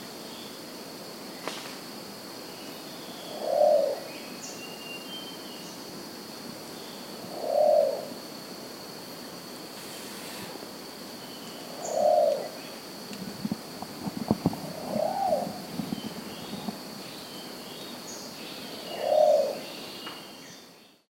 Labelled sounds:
Plumbeous Pigeon (Patagioenas plumbea)
- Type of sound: call